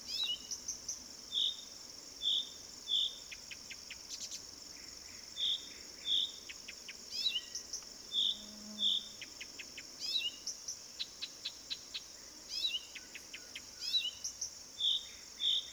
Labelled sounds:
Blyth's Reed Warbler (Acrocephalus dumetorum)
- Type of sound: song